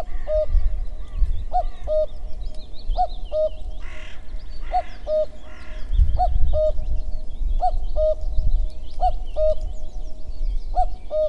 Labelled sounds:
Common Cuckoo (Cuculus canorus)
- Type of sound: song